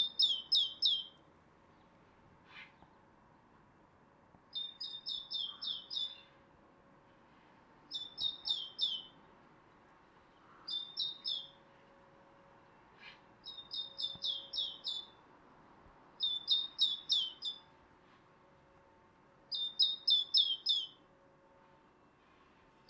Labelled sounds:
Great Tit (Parus major)
- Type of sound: song